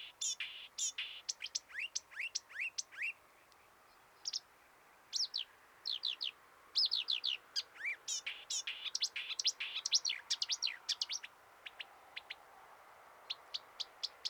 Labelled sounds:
Marsh Warbler (Acrocephalus palustris)
- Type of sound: song